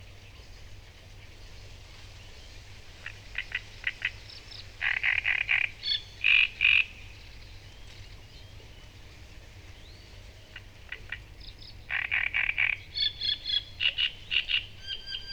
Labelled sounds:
Great Reed Warbler (Acrocephalus arundinaceus)
- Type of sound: song